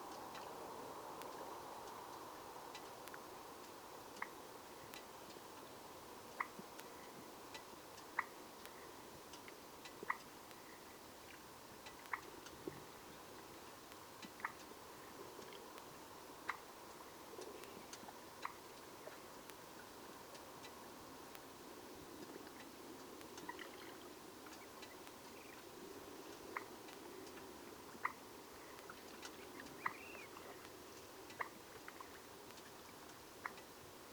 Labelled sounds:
Common Moorhen (Gallinula chloropus)
- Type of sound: call